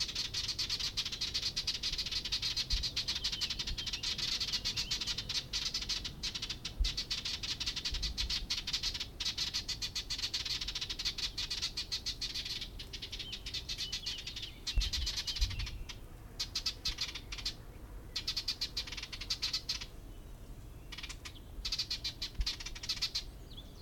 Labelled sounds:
Melodious Warbler (Hippolais polyglotta)
- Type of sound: call